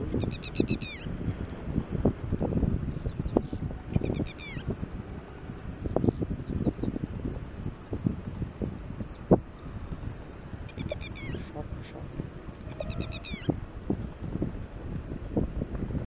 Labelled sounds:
Red-wattled Lapwing (Vanellus indicus)
- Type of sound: call
- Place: Durgapur, Bardhaman, West Bengal, India
- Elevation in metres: 70
- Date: 2014-05-10 13:00